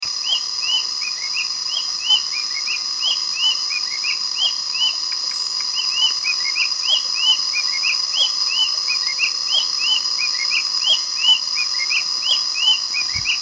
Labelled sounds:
White-starred Robin (Pogonocichla stellata)
- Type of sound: song
- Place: Woodbush Forest Drive, Magoebaskloof, Limpopo, South Africa
- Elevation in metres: 1400
- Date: 2017-12-03 08:30
- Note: An apparently agitated bird approached within two meters of me singing this song as I sat in the undergrowth of the forest. The song appears to be more rapidly delivered than usual, and this in conjunction with the birds' close approach suggested I was near a nest. It was on a relatively steep bank with ample leaf litter - a good site for this species to be nesting at